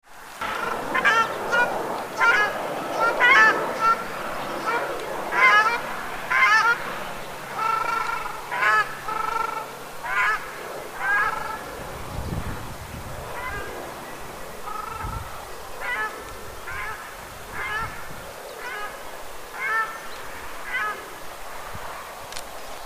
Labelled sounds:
Ruddy Shelduck (Tadorna ferruginea)
- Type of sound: flight call
- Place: Barranco de la Torre, Fuerteventura, Spain
- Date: 2008-03-07 09:00
- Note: A pair in flight